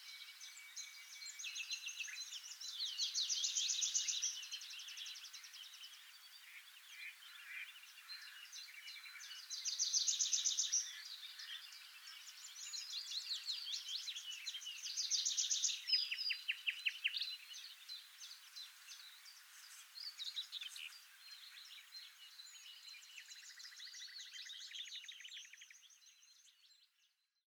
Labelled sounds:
Tree Pipit (Anthus trivialis)
- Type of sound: song